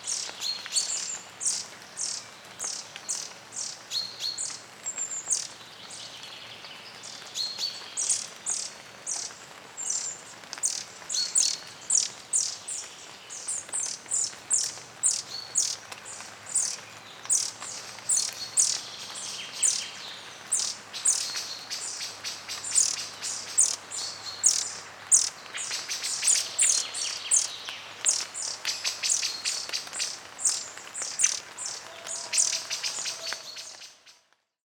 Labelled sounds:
Long-tailed Tit (Aegithalos caudatus)
- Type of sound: call